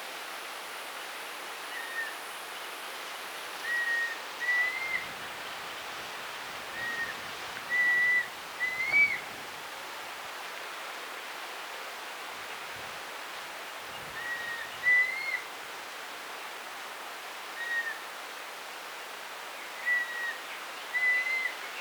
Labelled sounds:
Cinnamon Attila (Attila cinnamomeus)
- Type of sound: song